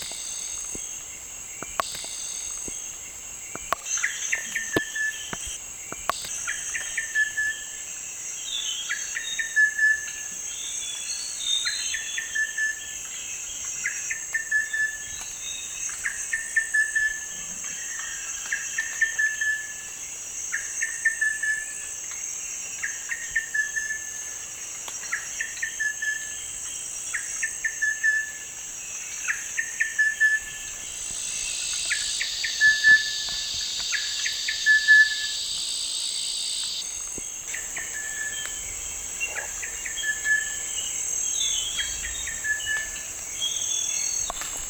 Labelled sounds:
Rufous-winged Illadopsis (Illadopsis rufescens)
- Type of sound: song
- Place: Ankasa Game Reserve, Ghana
- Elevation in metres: 80
- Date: 2018-04-29 08:30
- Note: Single bird in dense woods